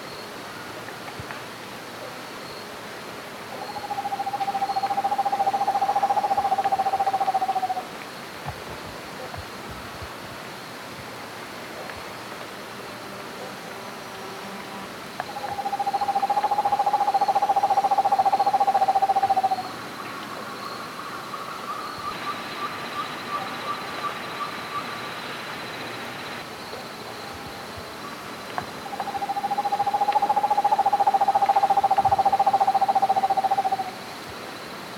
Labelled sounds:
Foothill Screech Owl (Megascops roraimae)
- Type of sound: song